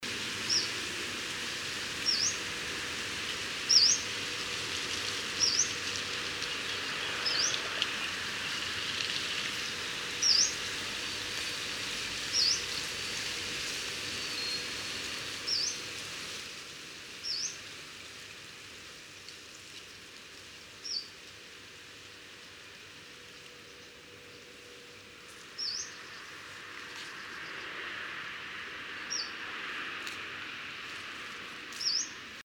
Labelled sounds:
Yellow-browed Warbler (Phylloscopus inornatus)
- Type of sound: call
- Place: Esparreguera, riu Llobregat, Catalonia, Spain
- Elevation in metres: 70
- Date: 2017-10-16 17:00
- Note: Bird not seen. Riverine forest